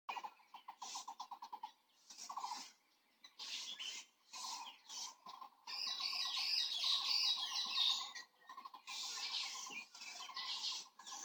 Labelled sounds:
Sultan Tit (Melanochlora sultanea)
- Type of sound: call
- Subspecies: flavocristata
- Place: Hainan, China
- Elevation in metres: 1000
- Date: 2021-03-14 08:53